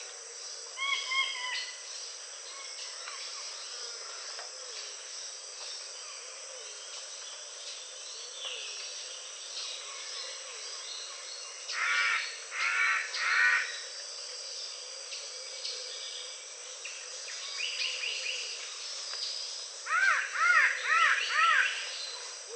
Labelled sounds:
King Bird-of-paradise (Cicinnurus regius)
- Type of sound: call
- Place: Nimbokrang, Papua, Indonesia
- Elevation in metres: 70
- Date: 2017-09-22 07:30